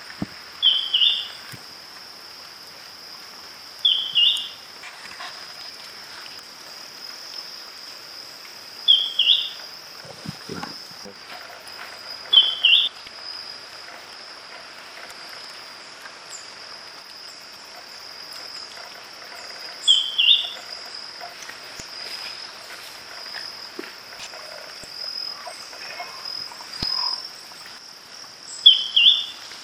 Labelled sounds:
Ferruginous Antbird (Drymophila ferruginea)
- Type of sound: call, song
- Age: adult
- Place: Joinville, Santa Catarina, Brazil
- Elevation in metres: 180
- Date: 2020-02-13 8:04